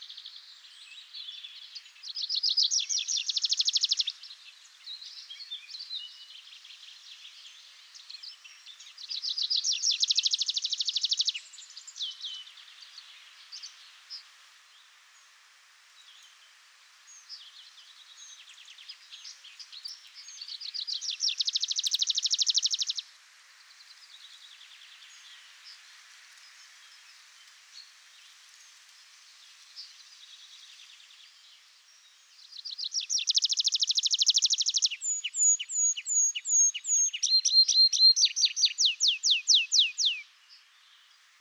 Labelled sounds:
Tree Pipit (Anthus trivialis)
- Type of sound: song